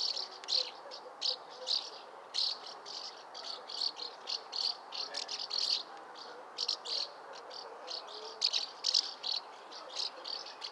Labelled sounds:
Common House Martin (Delichon urbicum)
- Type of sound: flight call